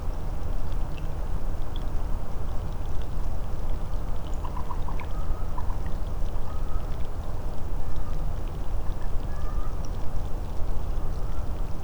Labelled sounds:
Common Moorhen (Gallinula chloropus)
- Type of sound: nocturnal flight call
- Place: Arrondissement de Tulle (near Tulle), Corrèze, Nouvelle-Aquitaine, France
- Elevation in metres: 320
- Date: 2024-02-21 02:50
- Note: Bonjour, Je pense à un foulque macroule, mais sans certitude. J'ai réduit le bruit sur l'enregistrement. Merci pour votre aide. Pierre